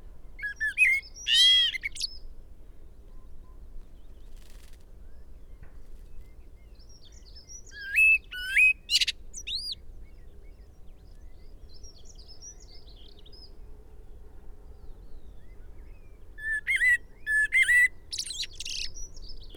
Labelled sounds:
Common Blackbird (Turdus merula)
- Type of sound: song